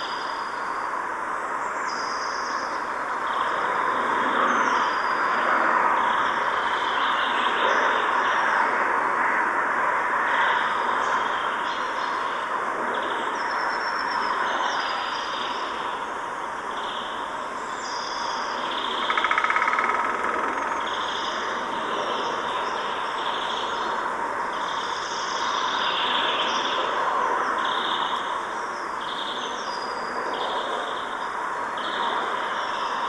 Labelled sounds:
White-backed Woodpecker (Dendrocopos leucotos)
- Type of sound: drumming